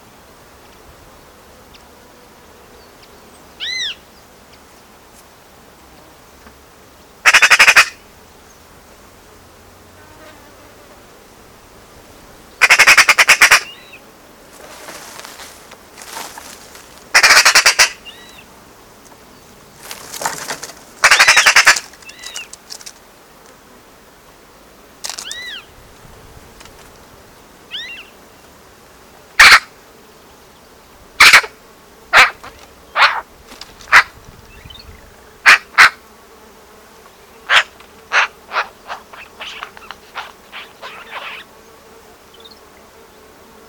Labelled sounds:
Eurasian Magpie (Pica pica)
- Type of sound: call